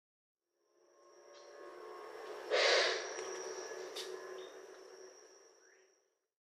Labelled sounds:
Barking Imperial Pigeon (Ducula latrans)
- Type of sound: call
- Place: Vunisea - Namara Road, Kadavu, Fiji
- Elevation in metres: 100
- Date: 2012-06-28 13:06
- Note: Possibly alarm or alert call.Bird aware of my presencecalling from top strata of a patch of secondary forest. Recording Equipment: Telinga Pro 7 Stereo Dat Mic, Sound Devices 702